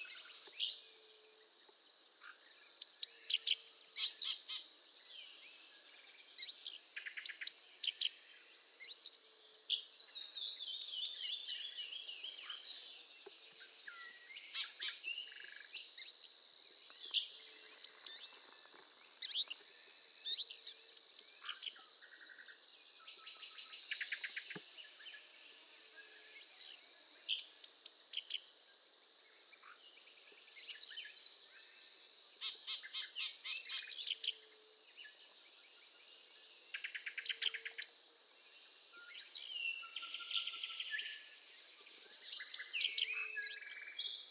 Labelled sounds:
Five-striped Sparrow (Amphispizopsis quinquestriata)
- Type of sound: song